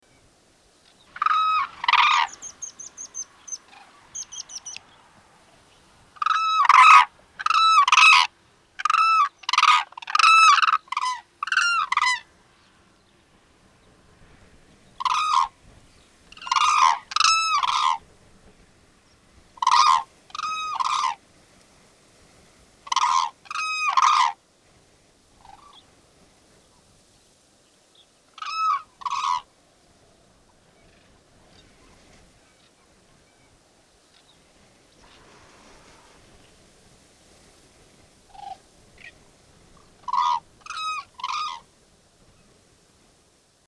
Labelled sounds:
Hooded Crane (Grus monacha)
- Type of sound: call
- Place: Arasaki Crane Center, Kagoshima Prefecture, Japan
- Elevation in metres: 0
- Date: 2013-12-20 15:30
- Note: natural vocalizations; calls during a display by a pair of adult birds perched in an open field. During the display both birds would lift their heads straight up, fluff out their wings, and strut around